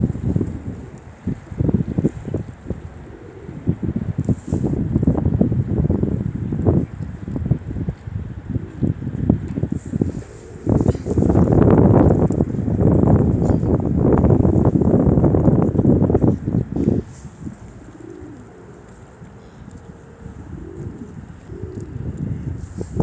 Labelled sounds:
Rock Dove (Columba livia)
- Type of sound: song
- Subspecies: domestica
- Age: adult
- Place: Kraków, Kraków, Małopolskie, Poland
- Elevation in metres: 200
- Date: 2023-12-29 11:30